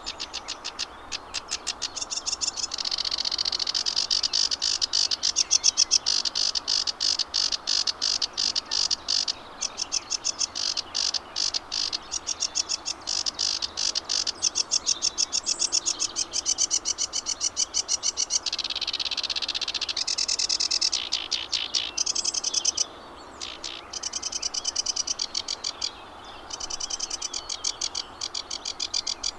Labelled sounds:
Sedge Warbler (Acrocephalus schoenobaenus)
- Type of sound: song